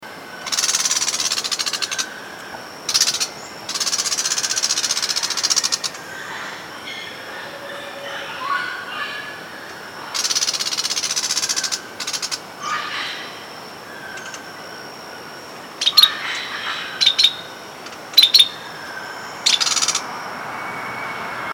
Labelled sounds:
Bay Wren (Cantorchilus nigricapillus)
- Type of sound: call
- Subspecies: costaricensis
- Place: Tapir Valley NR, Volcan Tenorio NP, Alajuela, Costa Rica
- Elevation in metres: 700
- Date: 2019-02-05